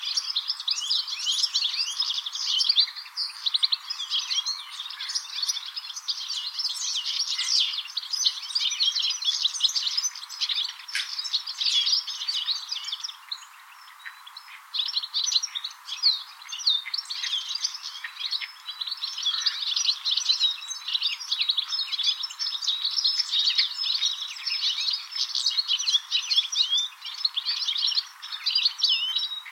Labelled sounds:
European Goldfinch (Carduelis carduelis)
- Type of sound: call, song
- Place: Myllymäki, Porvoo, Uusimaa, Finland
- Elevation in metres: 40
- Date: 2016-03-12 13:44